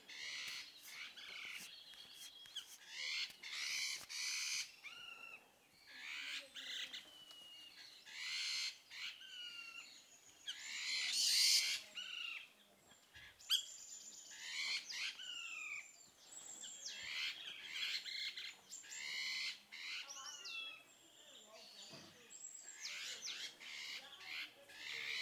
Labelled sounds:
White-throated Laughingthrush (Pterorhinus albogularis)